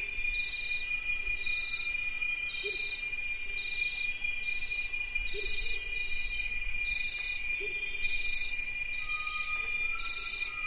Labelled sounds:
Rufous Motmot (Baryphthengus martii)
- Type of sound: song